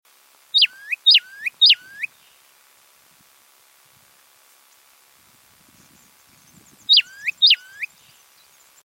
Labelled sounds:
Grey Tit (Melaniparus afer)
- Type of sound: call
- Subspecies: afer
- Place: Eierkop, South Africa
- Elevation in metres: 800
- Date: 2010-05-31 11:31